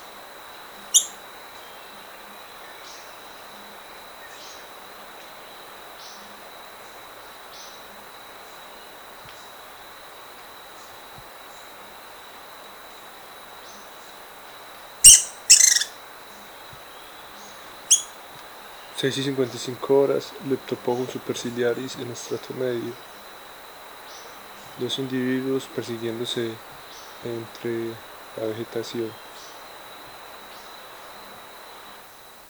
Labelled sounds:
Slaty-capped Flycatcher (Leptopogon superciliaris)